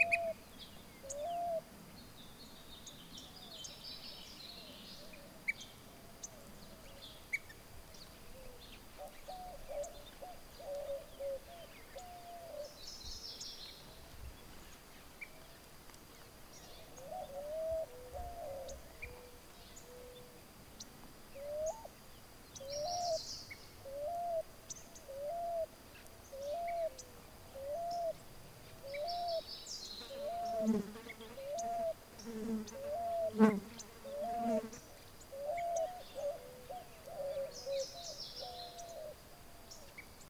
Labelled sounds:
Ash-throated Flycatcher (Myiarchus cinerascens)
- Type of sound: call